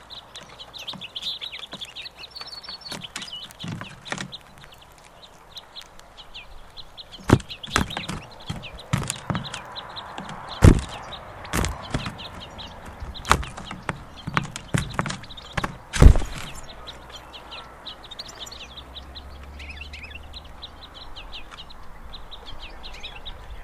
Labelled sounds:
European Goldfinch (Carduelis carduelis)